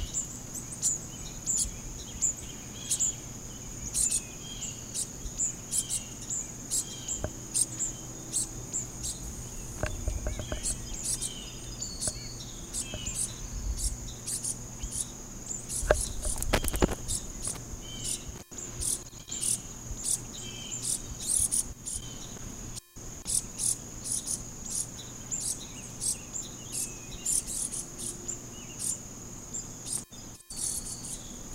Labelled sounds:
Brown-headed Cowbird (Molothrus ater)
- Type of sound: begging call
- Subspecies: ater
- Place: Knoxville, Tennessee, United States
- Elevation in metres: 100
- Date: 2010-08-04
- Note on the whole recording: Begging call from a fledged juvenile being fed by a Song Sparrow which I think can be heard in here to